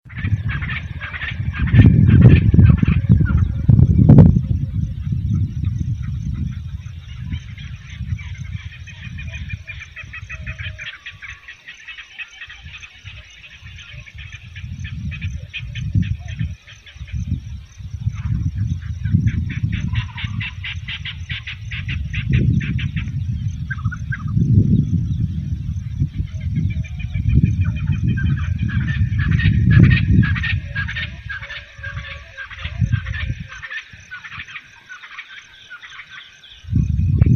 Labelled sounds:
Hildebrandt's Spurfowl (Pternistis hildebrandti)
- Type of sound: call, song
- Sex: female, male
- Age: adult
- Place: Mandegee farm, oloitoktok, Kenya
- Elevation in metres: 1500
- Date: 2022-04-11 18:39
- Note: different call types from different groups heard in scattered localities on bases of hills